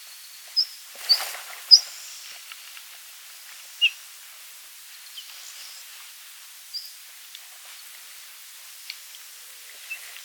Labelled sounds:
Ortolan Bunting (Emberiza hortulana)
- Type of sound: flight call
- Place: Aumelas, Hérault, Occitanie, France
- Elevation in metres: 200
- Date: 2017-04-22 15:00